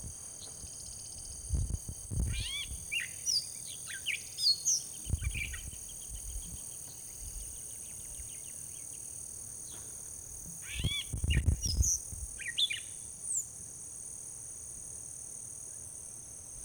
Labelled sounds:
Grey Catbird (Dumetella carolinensis)
- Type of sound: song
- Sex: male
- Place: 1 (near Florien), Sabine Parish, Louisiana. Peason Ridge WMA near bomb range, United States
- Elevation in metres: 120
- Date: 2013-06-24 09:28
- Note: Same, short cut made just after XC215784